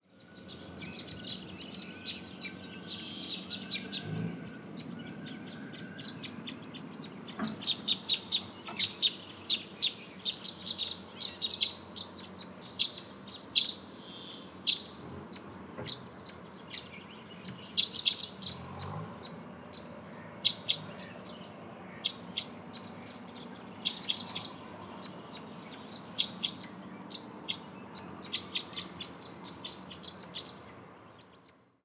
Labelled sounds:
Red Crossbill (Loxia curvirostra)
- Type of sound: flight call
- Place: Kylören, Västerbottens län, Sweden
- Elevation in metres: 0
- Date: 2022-05-08 14:00
- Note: Call type N3, N9 & N4. Unattended recording